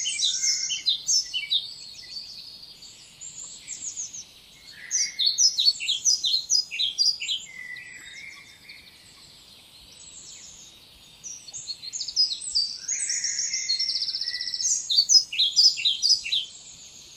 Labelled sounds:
European Pied Flycatcher (Ficedula hypoleuca)
- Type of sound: song